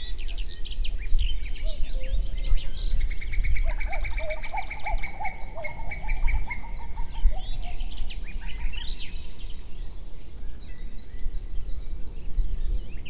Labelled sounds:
Common Cuckoo (Cuculus canorus)
- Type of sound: call, song
- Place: Bishops Wood, near Chipnall, Shropshire/Staffordshire, England, United Kingdom
- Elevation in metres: 140
- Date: 2022-06-08 07:30